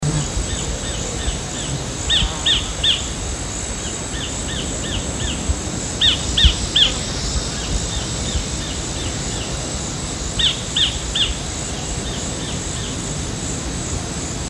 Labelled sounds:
Melanesian Kingfisher (Todiramphus tristrami)
- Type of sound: song
- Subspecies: alberti
- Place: Ranongga, Western Province, Solomon Islands
- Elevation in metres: 150
- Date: 2006-12-15 06:35
- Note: Not seen. Tape ref. B 383